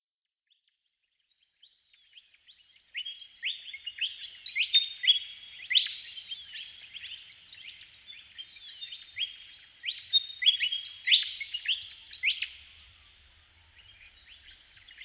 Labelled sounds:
Willie Wagtail (Rhipidura leucophrys)
- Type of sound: song
- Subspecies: leucophrys
- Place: Bowra Station, near Cunnamulla, Queensland, Australia
- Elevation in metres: 200
- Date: 2015-10-15 05:00
- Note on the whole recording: Several birds singing pre-dawn